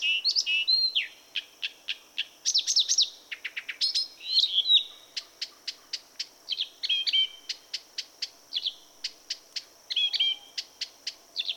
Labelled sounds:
Blyth's Reed Warbler (Acrocephalus dumetorum)